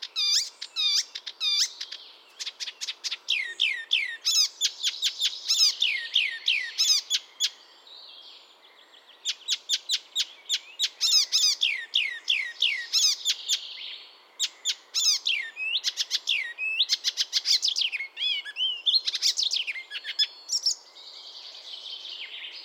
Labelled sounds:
Icterine Warbler (Hippolais icterina)